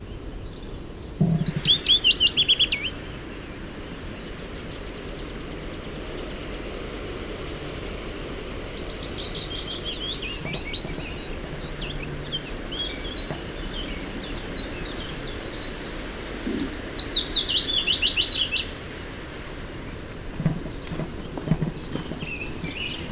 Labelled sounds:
Willow Warbler (Phylloscopus trochilus)
- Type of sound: song
- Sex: male
- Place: Wassenaar, Wassenaar, Zuid-Holland, Netherlands
- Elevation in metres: 10
- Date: 2020-05-22 07:34